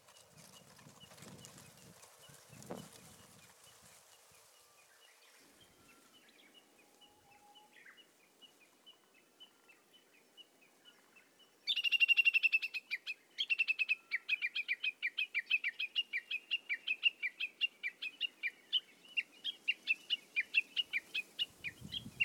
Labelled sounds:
Japanese Bush Warbler (Horornis diphone)